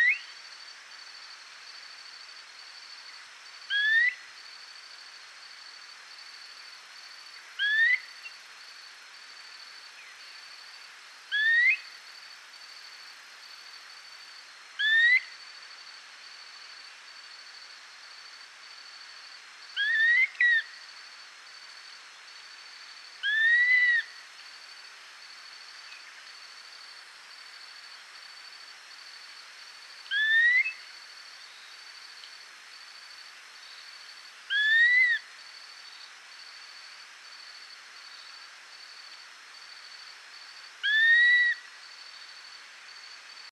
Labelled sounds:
Dusky-capped Flycatcher (Myiarchus tuberculifer)
- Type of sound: call